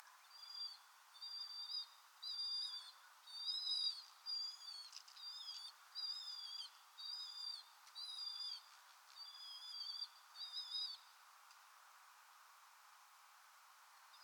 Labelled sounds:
Rock Dove (Columba livia)
- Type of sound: begging call
- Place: Wittmann, Maricopa County, Arizona, United States
- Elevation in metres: 480
- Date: 2019-12-13 12:00